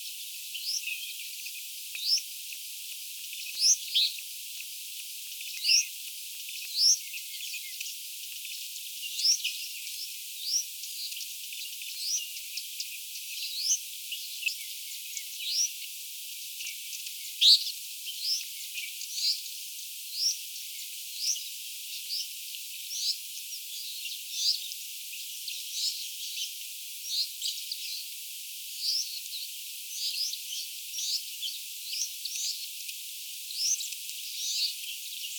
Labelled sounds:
Baglafecht Weaver (Ploceus baglafecht)
- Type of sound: flight call
- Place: Karatu, Arusha Region, Tanzania
- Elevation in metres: 1500
- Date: 2018-06-10 07:30
- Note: In the garden of our lodge ID certainty 90%